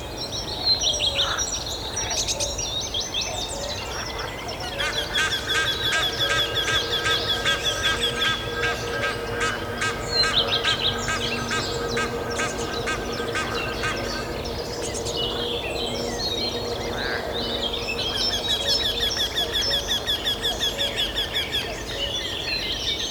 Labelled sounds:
Eurasian Wryneck (Jynx torquilla)
- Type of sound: song